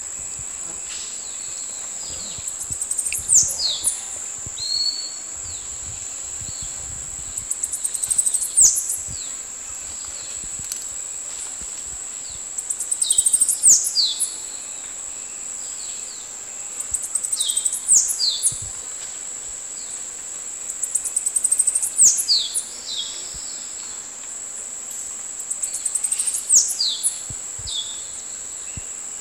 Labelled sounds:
Bananaquit (Coereba flaveola)
- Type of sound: song
- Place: Caño Colorado, Monagas 0 -, Venezuela
- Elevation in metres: 20
- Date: 1993-10-17